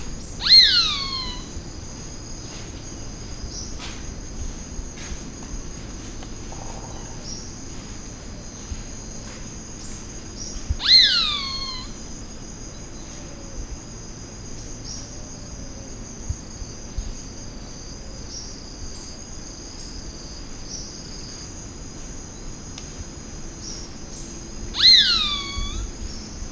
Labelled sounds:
Roadside Hawk (Rupornis magnirostris)
- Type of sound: song
- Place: Manacapuru, Amazonas, Brazil
- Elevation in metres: 10
- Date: 2016-10-22 16:00